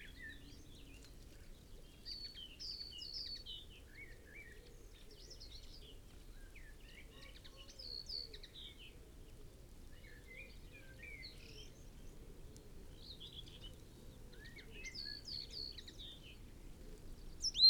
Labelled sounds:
Coal Tit (Periparus ater)